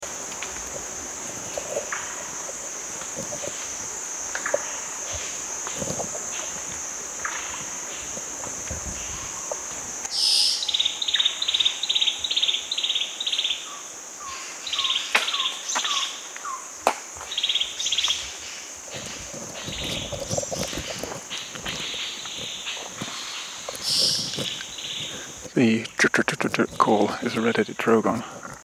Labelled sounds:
Red-headed Trogon (Harpactes erythrocephalus)
- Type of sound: call
- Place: Khao Yai National Park, North Eastern Thailand, Thailand
- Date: 2001-01-02
- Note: repeated chou call